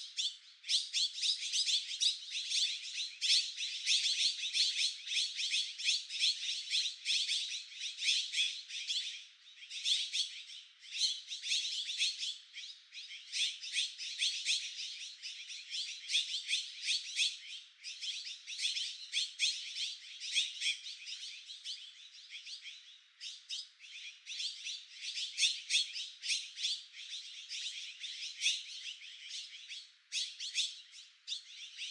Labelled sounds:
Mexican Jay (Aphelocoma wollweberi)
- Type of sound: call